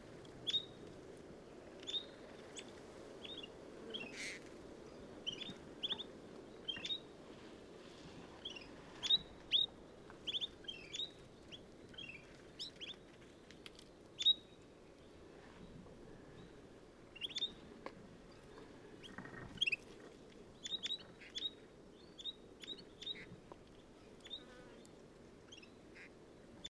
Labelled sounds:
Yemen Linnet (Linaria yemenensis)
- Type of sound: call